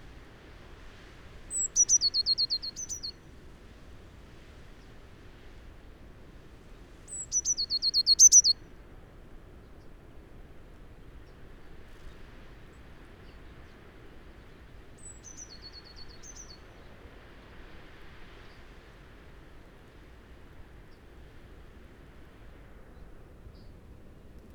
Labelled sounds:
Eurasian Blue Tit (Cyanistes caeruleus)
- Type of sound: call